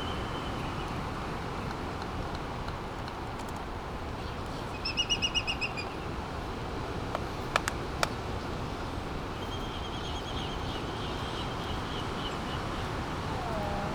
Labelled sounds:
Laysan Albatross (Phoebastria immutabilis)
- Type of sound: display